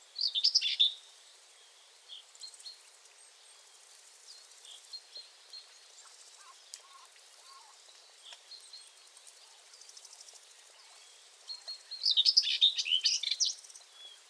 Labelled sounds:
Common Whitethroat (Curruca communis)
- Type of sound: song